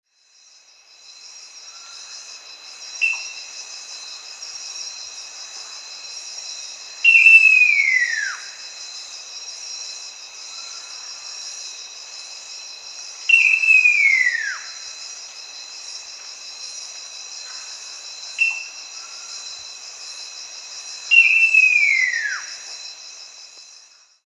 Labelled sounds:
Great Eared Nightjar (Lyncornis macrotis)
- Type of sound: call
- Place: Dumoga Bone National Park, Sulawesi, Indonesia
- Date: 1999-09-22